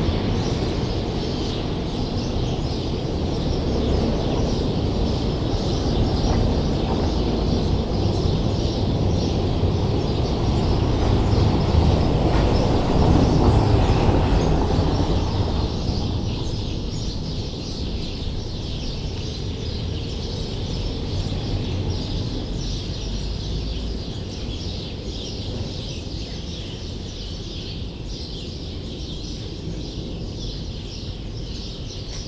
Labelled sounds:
House Sparrow (Passer domesticus)
- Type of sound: song